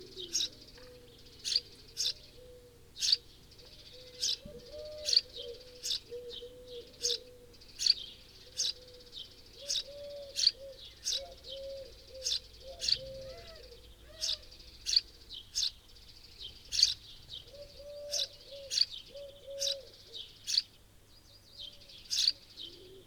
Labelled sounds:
Eurasian Tree Sparrow (Passer montanus)
- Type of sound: call
- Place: Ryedale District (near Helperthorpe), North Yorkshire, England, United Kingdom
- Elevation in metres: 80
- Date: 2014-07-13 06:23